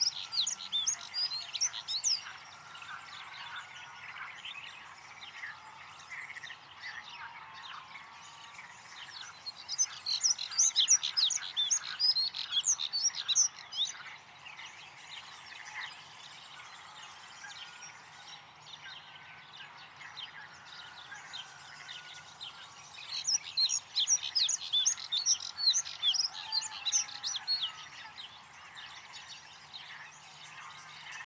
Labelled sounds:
Moussier's Redstart (Phoenicurus moussieri)
- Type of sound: song